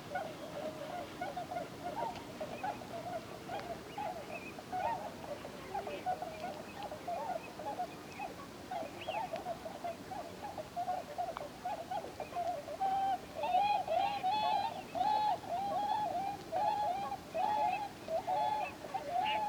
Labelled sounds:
Tundra Swan (Cygnus columbianus)
- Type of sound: song